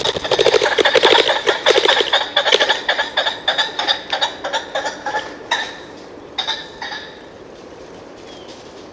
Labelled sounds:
Common Pheasant (Phasianus colchicus)
- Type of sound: flight call
- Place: Gif-sur-Yvette, Essonne, Île-de-France, France
- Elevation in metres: 70
- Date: 2019-12-29 08:00